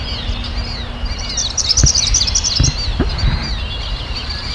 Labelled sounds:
Palm Warbler (Setophaga palmarum)
- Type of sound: call
- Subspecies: palmarum
- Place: Ohio, Crane Creek SP, United States
- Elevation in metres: 175
- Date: 2007-05-02